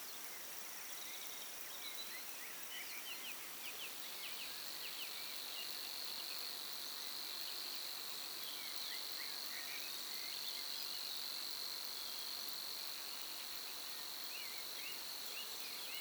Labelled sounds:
Savi's Warbler (Locustella luscinioides)